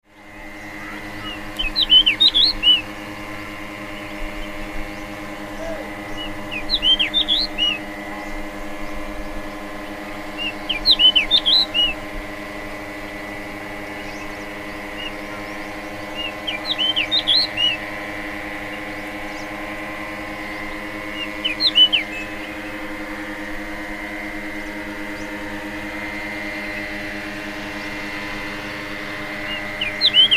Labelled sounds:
Pied Bush Chat (Saxicola caprata)
- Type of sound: call
- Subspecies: nilgiriensis
- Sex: male
- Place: Tea Plantations near Munnar, Kerala, India
- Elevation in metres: 1600
- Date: 2006-02-11 08:30